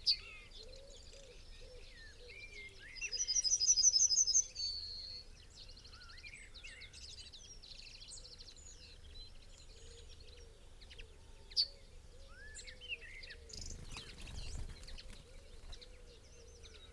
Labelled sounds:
Yellowhammer (Emberiza citrinella)
- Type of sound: song